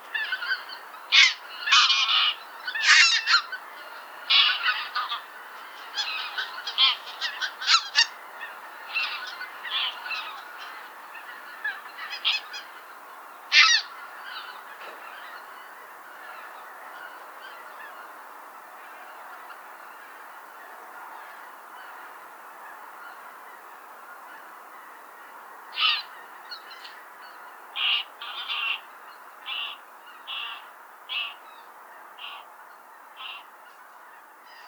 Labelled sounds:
Greater White-fronted Goose (Anser albifrons)
- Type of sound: flight call